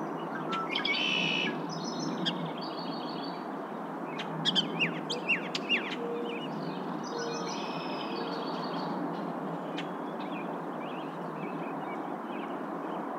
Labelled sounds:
Bullock's Oriole (Icterus bullockii)
- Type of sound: song